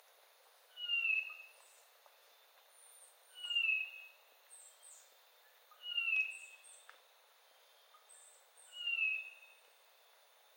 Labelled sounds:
Black-bibbed Cicadabird (Edolisoma mindanense)
- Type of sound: song
- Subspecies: mindanense
- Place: PICOP, Bislig, Surigao del Sur, Philippines
- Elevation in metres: 190
- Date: 2018-01-11 08:45
- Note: High pass filter, some noise removed